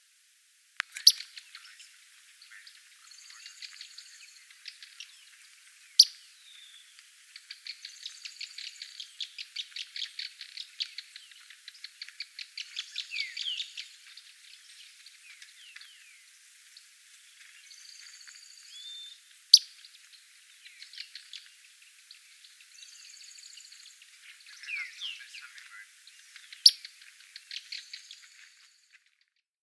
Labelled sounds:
Snowy-throated Kingbird (Tyrannus niveigularis)
- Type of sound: call
- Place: Zapotillo (near relleno sanitario), Loja, Ecuador
- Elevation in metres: 300
- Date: 2015-01-20 07:00